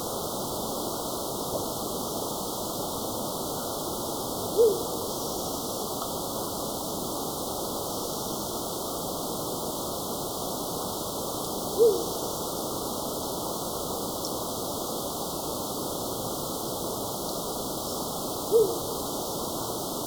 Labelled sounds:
African Wood Owl (Strix woodfordii)
- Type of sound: song